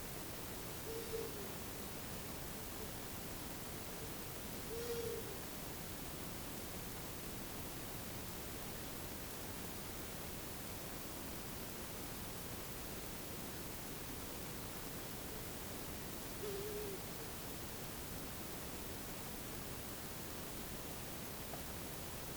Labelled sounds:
Long-eared Owl (Asio otus)
- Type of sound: hooted song, song
- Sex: male
- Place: Chavenay, Yvelines, Île-de-France, France
- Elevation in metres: 80
- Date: 2020-04-01 03:00